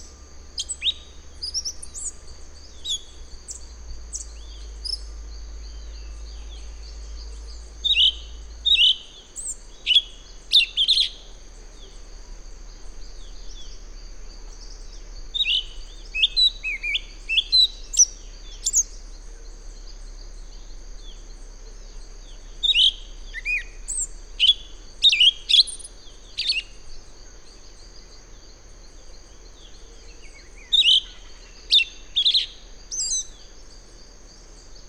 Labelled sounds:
Yellow-legged Thrush (Turdus flavipes)
- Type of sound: song